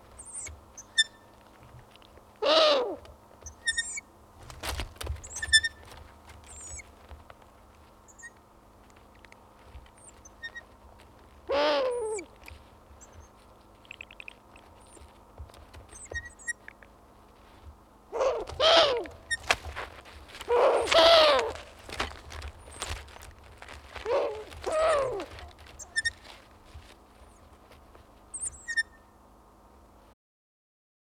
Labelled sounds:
Long-eared Owl (Asio otus)
- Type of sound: call